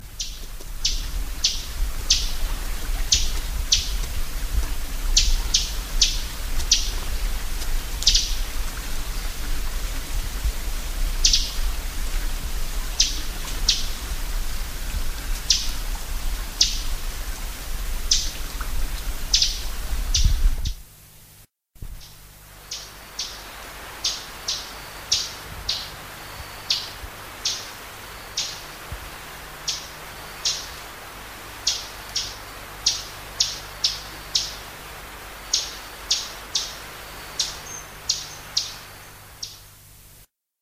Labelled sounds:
Evergreen Forest Warbler (Bradypterus lopezi)
- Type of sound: call
- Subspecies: usambarae
- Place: Ndundulu, Udzungwa Mts, Iringa Region, Tanzania
- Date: 1991-08-04
- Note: Call - can easily imitated by the observer. Two individuals. According to Kennerley&Pearson (2010) (fantastic book - highly recommendable) the subspecies in the eastern arc and therefore also in Kisinga R. FR is usambarae - like in Mackworth-Praed&Grant